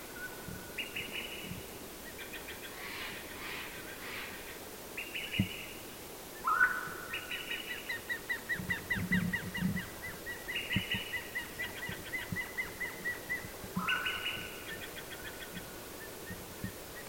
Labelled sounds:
Mountain Quail (Oreortyx pictus)
- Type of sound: call